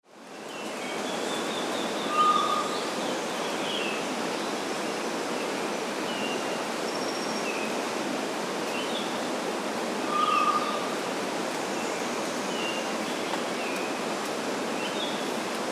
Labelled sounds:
Grey Tinamou (Tinamus tao)
- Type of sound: song
- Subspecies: kleei
- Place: Copalinga Lodge, Zamora, Zamora Chinchipe, Ecuador
- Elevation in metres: 950
- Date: 2014-04-26 06:30
- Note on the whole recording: Tinamus tao - Paper